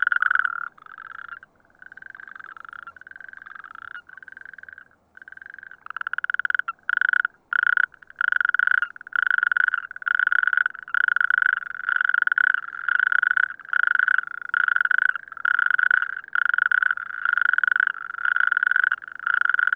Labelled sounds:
Natterjack Toad (Epidalea calamita)
- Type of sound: territorial call